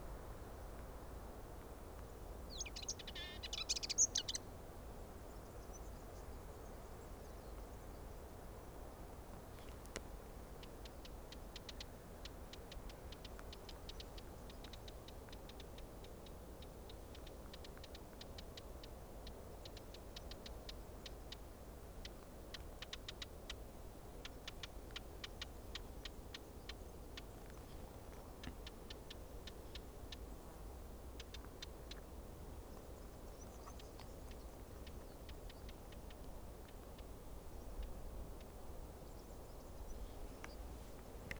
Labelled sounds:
Western Subalpine Warbler (Curruca iberiae)